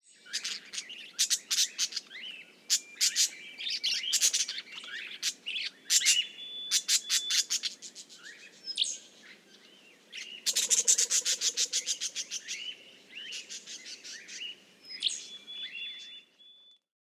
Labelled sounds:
Budgerigar (Melopsittacus undulatus)
- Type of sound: call
- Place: Mount Wood Homestead area, Sturt NP, New South Wales, Australia
- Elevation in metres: 130
- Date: 2020-08-29 08:30